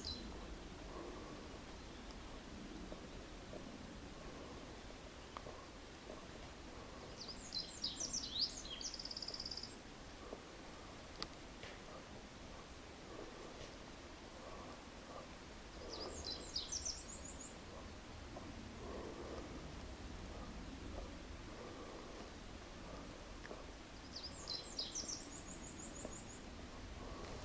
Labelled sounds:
Olive-backed Pipit (Anthus hodgsoni)
- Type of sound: song